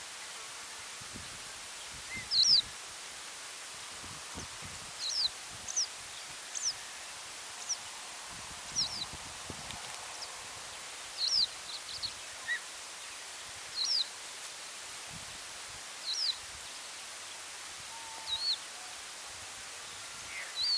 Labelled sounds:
Blanford's Lark (Calandrella blanfordi)
- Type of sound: call, song
- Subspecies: erlangeri
- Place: Akaki area, Oromia, Ethiopia
- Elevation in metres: 2100
- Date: 2014-03-29 10:00
- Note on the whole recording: First calling while perched in a field, then singing in flight, descending back to its field (latter part of recording)